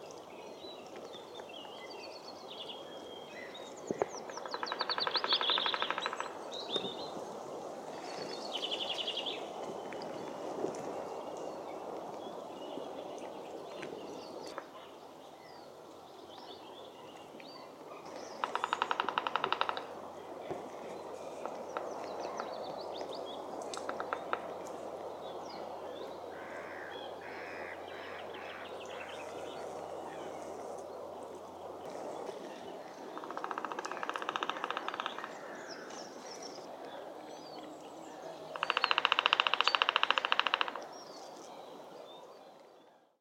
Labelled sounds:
Eurasian Three-toed Woodpecker (Picoides tridactylus)
- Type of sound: drumming